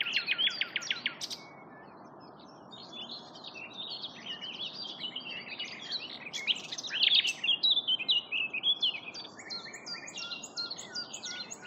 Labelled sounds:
Common Nightingale (Luscinia megarhynchos)
- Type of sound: song